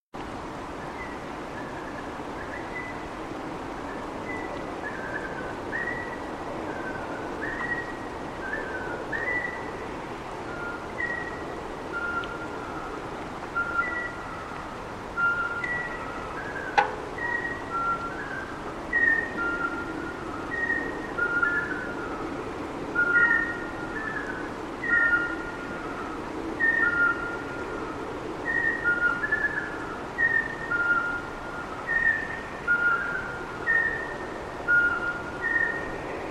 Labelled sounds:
Eurasian Pygmy Owl (Glaucidium passerinum)
- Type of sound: song
- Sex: female, male
- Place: Tyresta Nationalpark, Sweden
- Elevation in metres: 70
- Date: 2018-02-17 17:00
- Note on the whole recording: Two individuals, one more high-pitched at 1970Hz, the other more low pitched at a more regular 1410Hz. Female and male? I've now updated (181010) Type to Male and Female in accordance with the discussions in Forum topic 24824